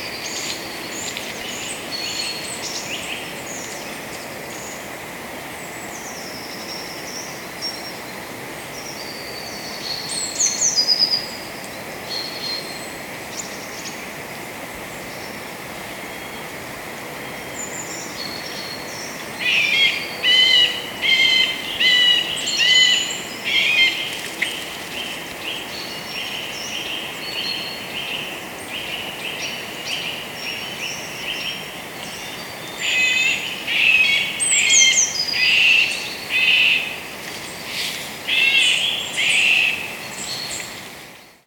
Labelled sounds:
Middle Spotted Woodpecker (Dendrocoptes medius)
- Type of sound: song